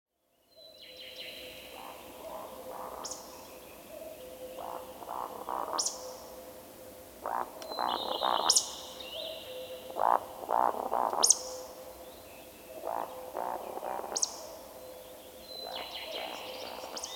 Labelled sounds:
Eurasian Woodcock (Scolopax rusticola)
- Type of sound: flight call, song
- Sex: male
- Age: adult
- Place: Gmina Płaska (near Płaska), Powiat augustowski, Podlaskie, Poland
- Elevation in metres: 130
- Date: 2022-05-11 3:00